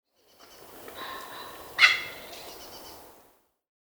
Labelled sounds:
Common Pheasant (Phasianus colchicus)
- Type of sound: call
- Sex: female, male
- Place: Stange, Hedmark, Norway
- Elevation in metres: 150
- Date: 2017-04-14 14:20